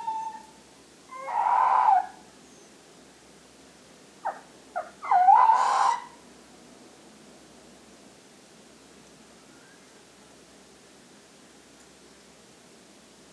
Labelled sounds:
Tawny Owl (Strix aluco)
- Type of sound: call